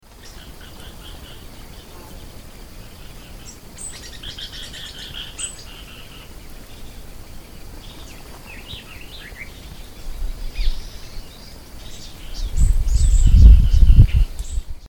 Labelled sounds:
Stripe-breasted Tit (Melaniparus fasciiventer)
- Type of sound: call
- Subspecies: tanganjicae
- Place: Kibira Forest NP (Teza), Burundi
- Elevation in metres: 2480
- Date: 2011-02-06 10:50
- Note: presumably ssp. tanganjicae in this location